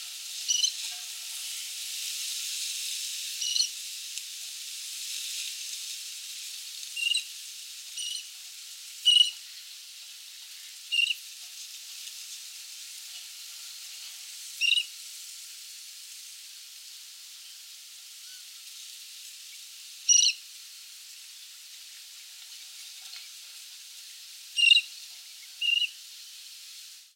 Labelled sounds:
Sandwich Tern (Thalasseus sandvicensis)
- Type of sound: call
- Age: juvenile
- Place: Nordfriesland (near Reußenköge), Schleswig-Holstein, Germany
- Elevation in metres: 0
- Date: 2018-09-17 06:30
- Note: strange dunlin (Calidris alpina) ? high pass filter